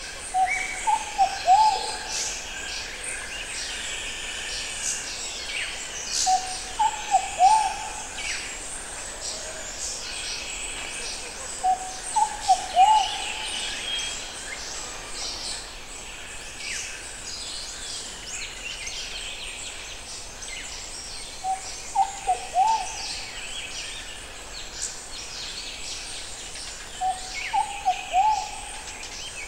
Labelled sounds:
Short-billed Pigeon (Patagioenas nigrirostris)
- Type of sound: ID certainty 100%. (Archiv. tape 163 side B track 18 seq. A)